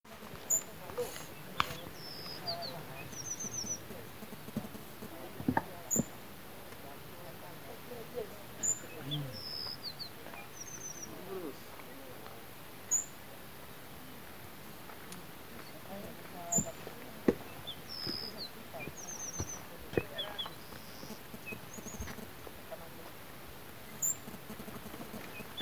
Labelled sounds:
Buffy Helmetcrest (Oxypogon stuebelii)
- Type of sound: call
- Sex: male
- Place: Nevado del Ruiz NP (Las Brisas), Colombia
- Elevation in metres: 4100
- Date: 2019-03-04 10:30
- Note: A male calling from inside thick vegetation shortly after feeding on Spelettia sp